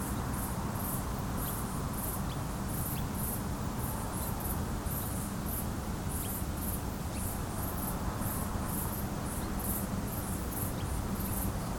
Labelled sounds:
Sanderling (Calidris alba)
- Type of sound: nocturnal flight call
- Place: Mouroux, Seine-et-Marne, Île-de-France, France
- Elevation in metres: 140
- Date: 2020-08-25 01:00